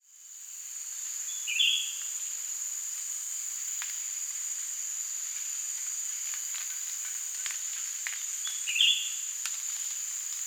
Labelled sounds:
Blue-winged Leafbird (Chloropsis moluccensis)
- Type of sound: song
- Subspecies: moluccensis
- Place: Nee Soon Swamp, Singapore
- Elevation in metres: 40
- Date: 2021-07-24 09:30